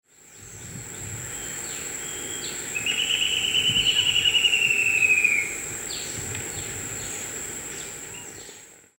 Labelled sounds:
Spot-crowned Antvireo (Dysithamnus puncticeps)
- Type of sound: song
- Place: Carchi: lower Chical road, Ecuador
- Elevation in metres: 1200
- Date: 1995-09-19 13:10